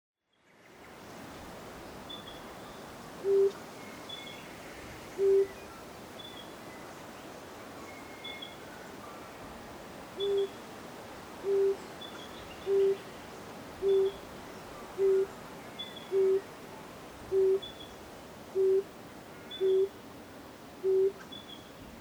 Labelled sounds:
Brush Bronzewing (Phaps elegans)
- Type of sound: song
- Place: Goldie Bushland Reserve, Macedon Ranges Shire, Victoria, Australia
- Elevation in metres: 480
- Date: 2020-11-24 09:00